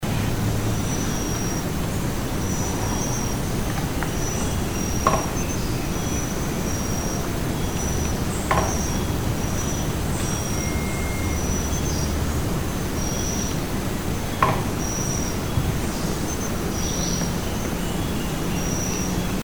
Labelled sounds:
Crimson-bellied Woodpecker (Campephilus haematogaster)
- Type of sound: drumming
- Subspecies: splendens
- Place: Pichincha: Mashpi Shungo Reserve 500 m NNW Mashpi Artisanal Chocolate Farm, Ecuador
- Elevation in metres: 550
- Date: 2016-11-05 08:30
- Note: Primary rainforest